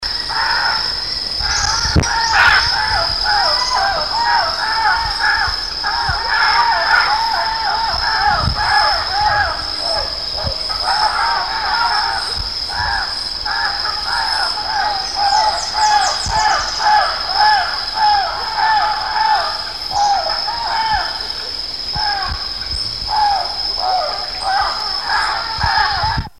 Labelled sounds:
Red-throated Caracara (Ibycter americanus)
- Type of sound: song
- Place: Reserva La Forzosa (Vereda Roble arriba), Anori, Antioquia, Colombia
- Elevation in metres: 1800
- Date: 2000-06-03 15:00